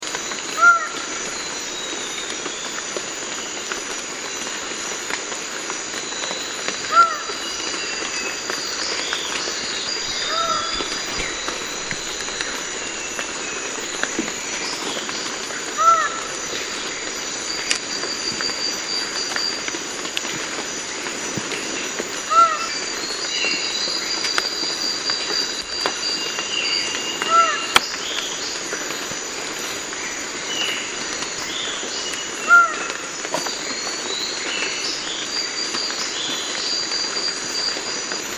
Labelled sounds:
Twelve-wired Bird-of-paradise (Seleucidis melanoleucus)
- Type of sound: call
- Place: Nimbokrang, Papua, New Guinea, Indonesia
- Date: 2009-07-12
- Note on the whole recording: soft rain